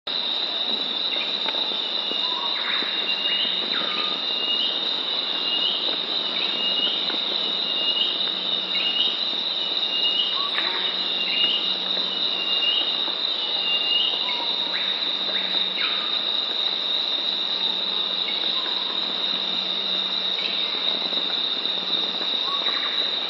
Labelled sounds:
Cinereous Mourner (Laniocera hypopyrra)
- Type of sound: song
- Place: Sajta, Cochabamba, Bolivia
- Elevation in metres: 250
- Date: 1996-05-10 6:49